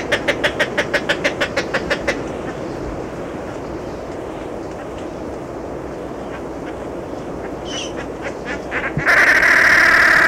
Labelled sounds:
Henderson Crake (Zapornia atra)
- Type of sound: song